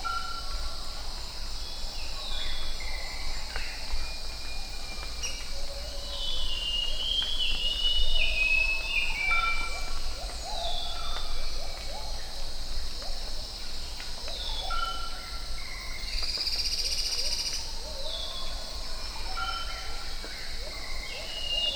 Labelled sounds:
Buff-rumped Woodpecker (Meiglyptes tristis)
- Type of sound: trills and call notes